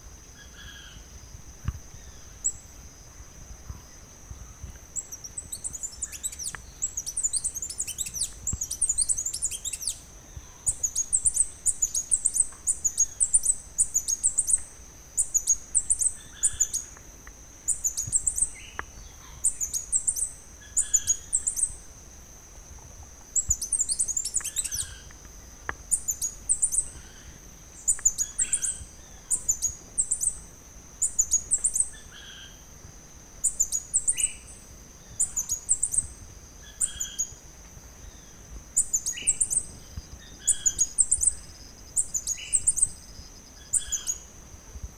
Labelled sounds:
Pearly-breasted Conebill (Conirostrum margaritae)
- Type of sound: song